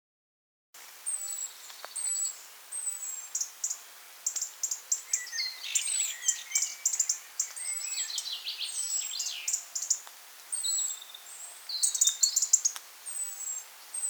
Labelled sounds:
European Robin (Erithacus rubecula)
- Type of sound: call
- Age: adult
- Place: Jelenia Góra, Jelenia Góra, Dolnośląskie, Poland
- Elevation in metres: 600
- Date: 2021-06-06 07:30